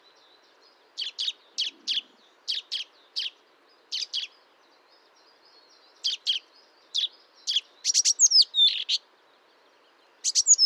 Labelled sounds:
Blyth's Reed Warbler (Acrocephalus dumetorum)
- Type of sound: song
- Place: Bjelaja Uba, Kazakhstan
- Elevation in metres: 738
- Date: 2011-05-20 04:46
- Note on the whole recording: part 2